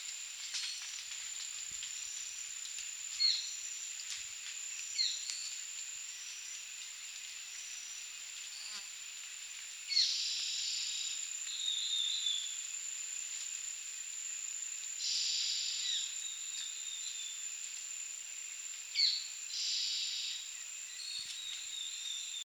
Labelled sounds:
White-flanked Antwren (Myrmotherula axillaris)
- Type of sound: call